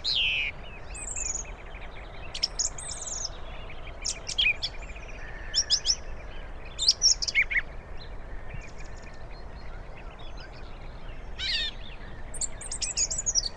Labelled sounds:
Song Thrush (Turdus philomelos)
- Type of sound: song